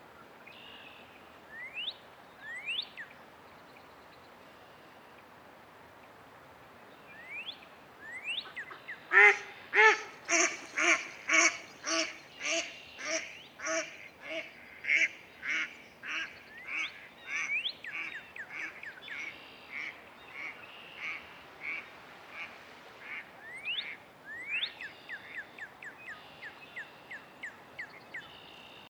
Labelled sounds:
Mallard (Anas platyrhynchos)
- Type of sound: call